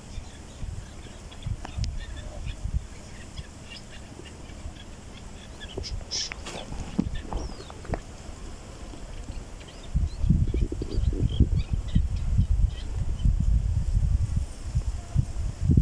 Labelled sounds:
Eurasian Reed Warbler (Acrocephalus scirpaceus)